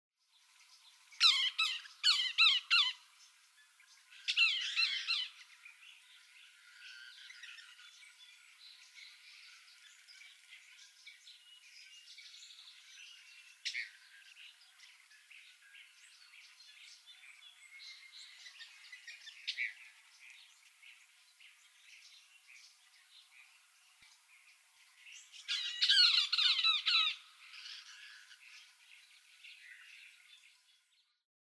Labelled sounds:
Cassin's Kingbird (Tyrannus vociferans)
- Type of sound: call
- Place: Otay Lakes, San Diego Co., California, United States
- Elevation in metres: 140
- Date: 2013-02-01 08:34